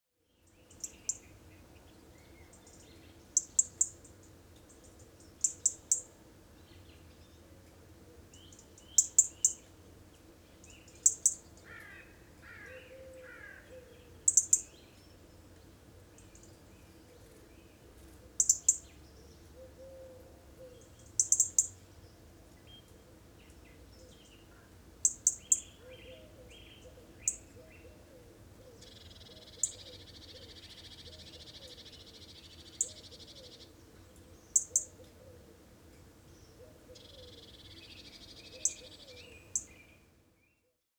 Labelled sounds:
European Robin (Erithacus rubecula)
- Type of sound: call
- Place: Cordes-sur-Ciel, Tarn, Occitanie, France
- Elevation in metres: 280
- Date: 2023-03-01 07:15
- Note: High-pass filtered. r4r + stereo clippy em172